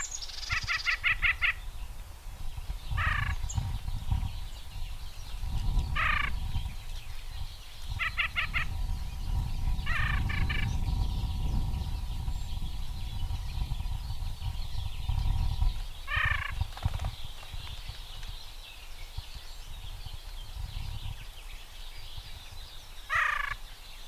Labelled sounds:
White-breasted Nuthatch (Sitta carolinensis)